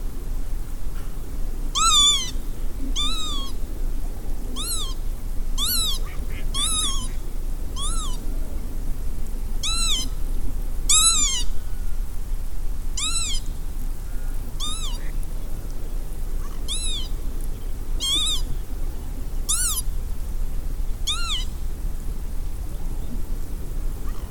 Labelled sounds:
Northern Lapwing (Vanellus vanellus)
- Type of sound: alarm call
- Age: adult
- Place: Tacumshin Lake (East End), County Wexford, Ireland
- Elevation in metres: 0
- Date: 2021-07-16 03:00
- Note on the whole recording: Adult giving prolonged alarm call. Nocmig